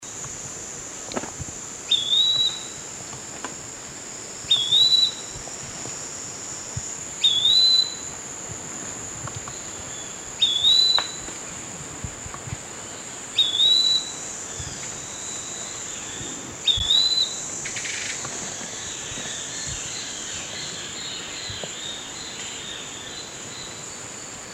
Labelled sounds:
Eastern Wood Pewee (Contopus virens)
- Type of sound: call
- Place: Orellana: 'Tiputini Biodiversity Station', Ecuador
- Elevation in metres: 235
- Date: 2003-04-12 11:05